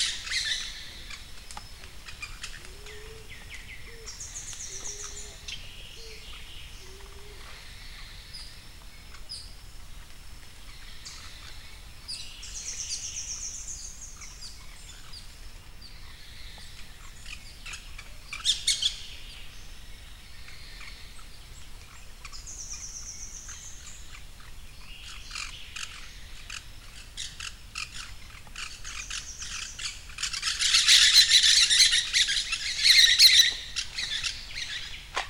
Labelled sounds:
Venezuelan Parakeet (Pyrrhura emma)
- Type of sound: call